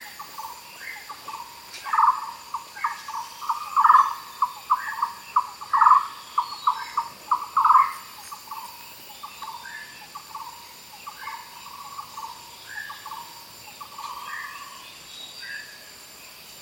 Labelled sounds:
Yellow-crowned Barbet (Psilopogon henricii)
- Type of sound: song
- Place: Bukit Tinggi, Bentong, Pahang, Malaysia
- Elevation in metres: 900
- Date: 2014-07-29 08:00